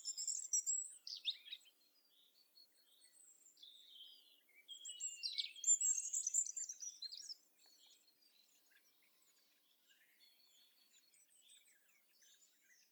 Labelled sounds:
European Robin (Erithacus rubecula)
- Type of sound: song